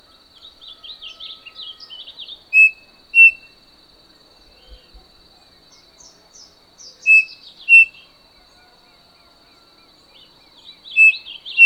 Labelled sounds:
Striped Cuckoo (Tapera naevia)
- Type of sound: song
- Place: Boituva, São Paulo, Brazil
- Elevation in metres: 550
- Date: 2019-09-08 07:30